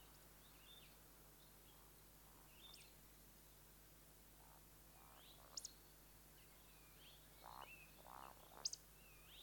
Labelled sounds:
Eurasian Woodcock (Scolopax rusticola)
- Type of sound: flight call, song
- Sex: male
- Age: adult
- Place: Rùm, Highland Council, Scotland, United Kingdom
- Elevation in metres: 10
- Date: 2021-04-24 21:33